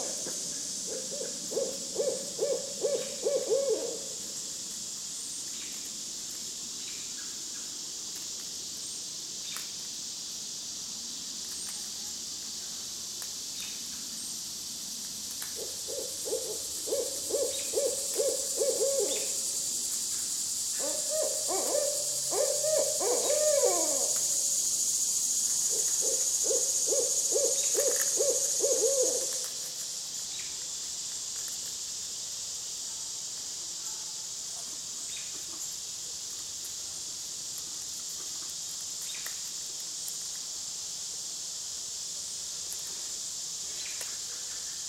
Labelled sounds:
Barred Owl (Strix varia)
- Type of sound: call